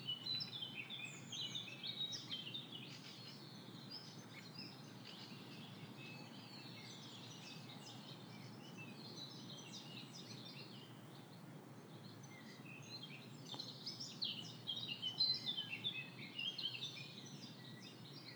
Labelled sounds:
Eurasian Blackcap (Sylvia atricapilla)